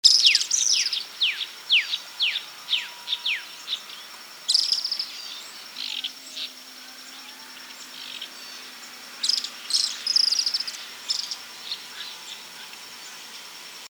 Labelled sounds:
African Palm Swift (Cypsiurus parvus)
- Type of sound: flight call
- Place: Lake Manyara NP various locations, Babati, Arusha Region, Tanzania
- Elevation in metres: 1000
- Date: 2017-11-01 10:24